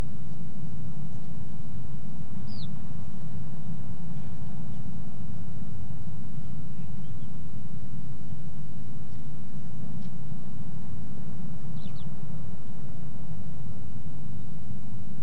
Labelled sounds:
Eurasian Skylark (Alauda arvensis)
- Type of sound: nocturnal flight call
- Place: Carne, Wexford, County Wexford, Ireland
- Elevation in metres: 0
- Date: 2022-09-08 00:00